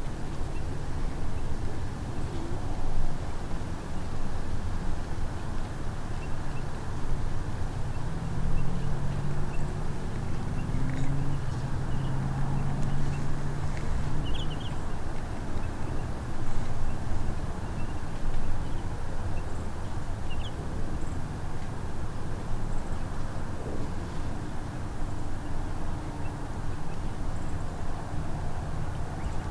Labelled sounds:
Pine Grosbeak (Pinicola enucleator)
- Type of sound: call